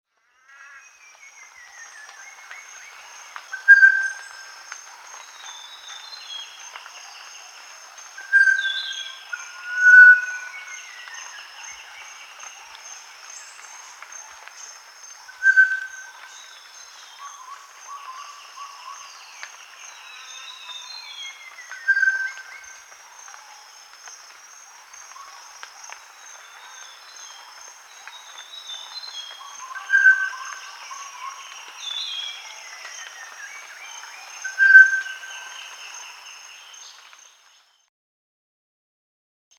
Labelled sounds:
Malayan Black Magpie (Platysmurus leucopterus)
- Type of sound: song
- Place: Danum Valley, Sabah, Borneo, Malaysia
- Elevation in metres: 280